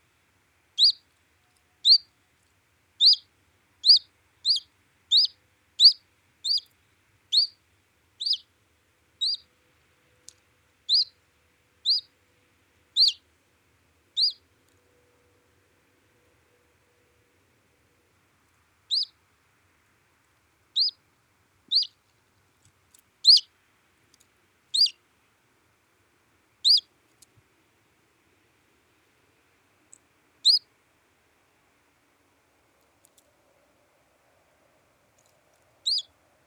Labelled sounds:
Common Chiffchaff (Phylloscopus collybita)
- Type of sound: call